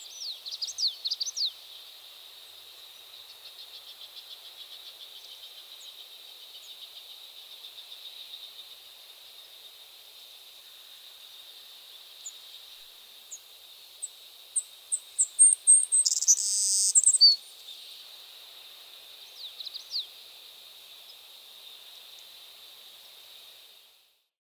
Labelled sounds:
Savannah Sparrow (Passerculus sandwichensis)